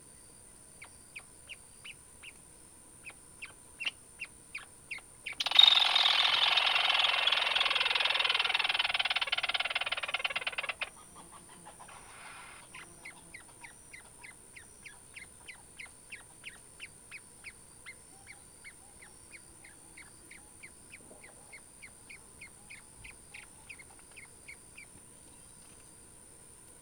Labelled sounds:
Grey-breasted Crake (Laterallus exilis)
- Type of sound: call, song
- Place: Marais de Kaw - secteur patawa, French Guiana
- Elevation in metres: 0
- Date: 2021-08-05 06:30